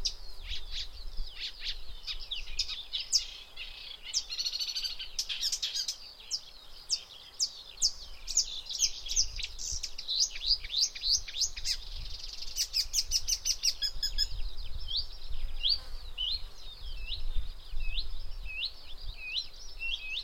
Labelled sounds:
Marsh Warbler (Acrocephalus palustris)
- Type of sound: song